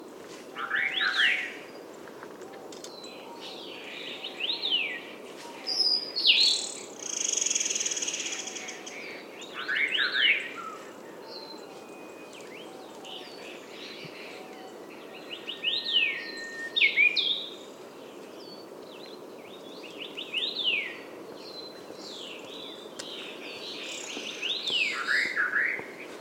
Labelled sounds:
Taiwan Scimitar Babbler (Pomatorhinus musicus)
- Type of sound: song
- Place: Nanheng, Taiwan
- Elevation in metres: 1400
- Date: 2020-05-14 05:30